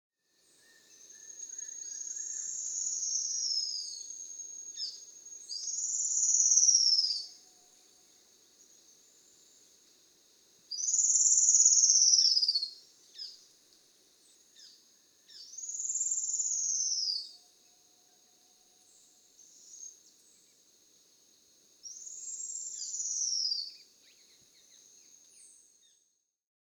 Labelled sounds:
Brown-bellied Stipplethroat (Epinecrophylla gutturalis)
- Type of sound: song
- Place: Mozeskreek area, W Suriname, Suriname
- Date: 2014-03-12 08:45